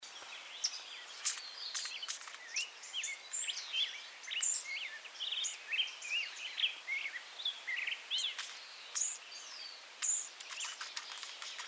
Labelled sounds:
Rivoli's Hummingbird (Eugenes fulgens)
- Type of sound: call, song
- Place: Portal, Arizona, United States
- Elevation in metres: 1400
- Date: 2011-06-10 06:55
- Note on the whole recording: Soft song from a sub-adult or immature male (all song may be soft) (called whisper song in BNA, if it is the same thing); I rarely hear any song from this species; in this recording a little bit at the start, then a longer section toward the end. Second recording of this individual. Some good song, but messy with other birds